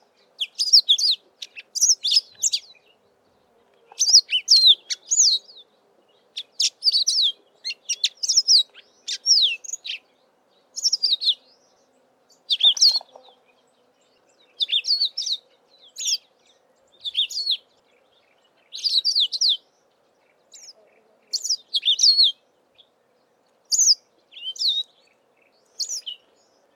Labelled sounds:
Yellow-fronted Canary (Crithagra mozambica)
- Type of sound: song
- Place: Makana Local Municipality (near KwaNdwanyana), Amatole, Eastern Cape, South Africa
- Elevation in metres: 80
- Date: 2022-06-05 12:00